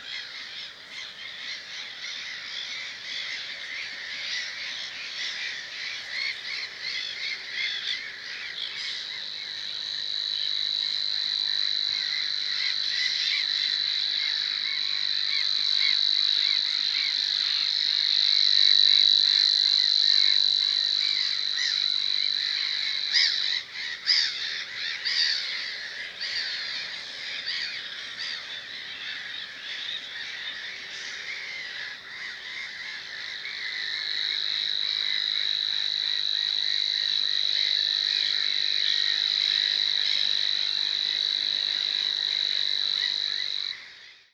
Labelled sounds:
Savi's Warbler (Locustella luscinioides)
- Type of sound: song